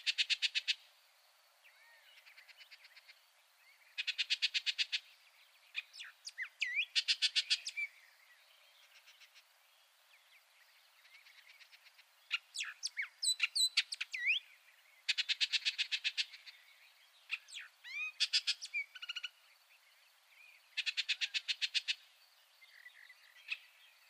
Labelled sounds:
Bullock's Oriole (Icterus bullockii)
- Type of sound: dawn song